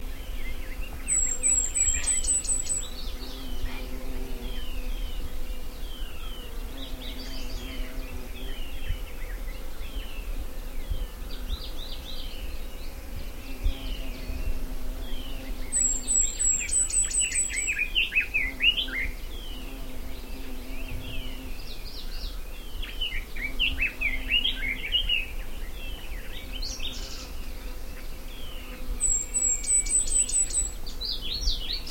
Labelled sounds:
Slaty Bunting (Emberiza siemsseni)
- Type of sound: song
- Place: Hunan province Hu Ping Shan, China
- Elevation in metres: 1500
- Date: 2010-05-25